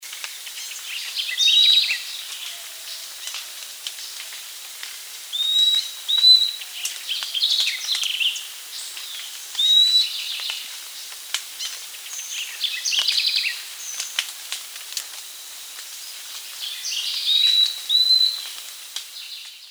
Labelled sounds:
Southern Beardless Tyrannulet (Camptostoma obsoletum)
- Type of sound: call
- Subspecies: cinerascens
- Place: Road to Remanso, Lençóis, Chapada Diamantina, BA, Brazil
- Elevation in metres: 400
- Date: 1997-07-18 07:00